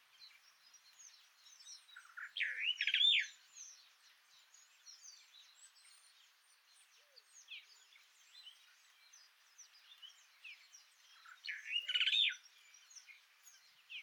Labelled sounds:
Rüppell's Starling (Lamprotornis purpuroptera)
- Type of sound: song
- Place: Galdessa Camp, Tsavo, Taita-Taveta County, Kenya
- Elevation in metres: 340
- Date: 2015-10-23 14:00